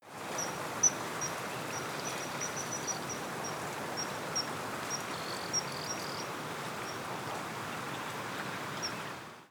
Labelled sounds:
Common Kingfisher (Alcedo atthis)
- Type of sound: call
- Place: Yumurtalık Lagünleri Milli Parkı (Halep çamı ormanı), Adana, Turkey
- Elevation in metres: 0
- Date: 2020-12-14 08:50